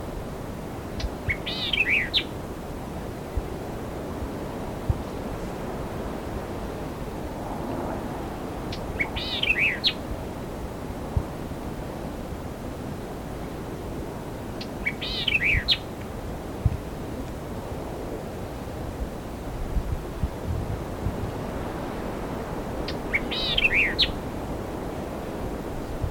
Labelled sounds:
White-eyed Vireo (Vireo griseus)
- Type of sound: song